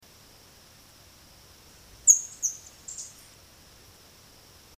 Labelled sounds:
Blue-browed Tanager (Tangara cyanotis)
- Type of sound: call
- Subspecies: lutleyi
- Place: Cascada de San Rafael, Napo, Ecuador
- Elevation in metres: 1300
- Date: 2010-08-25 10:20
- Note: calls in flight